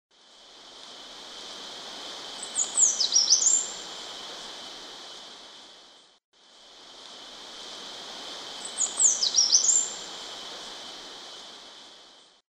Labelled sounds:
Choco Vireo (Vireo masteri)
- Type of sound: song
- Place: Esmeraldas: El Cristal Alto, Río Pachamama valley, Ecuador
- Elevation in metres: 1250